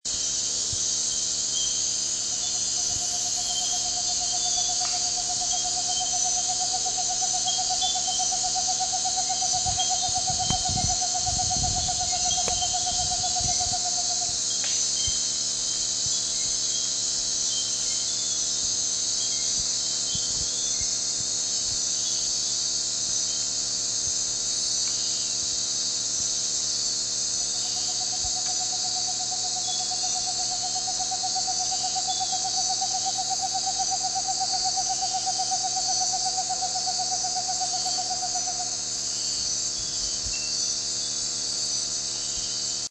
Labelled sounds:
Tawny-bellied Screech Owl (Megascops watsonii)
- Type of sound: song
- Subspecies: usta
- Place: Serra dos Carajás, PA, Brazil
- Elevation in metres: 300
- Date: 2008-08-13 20:00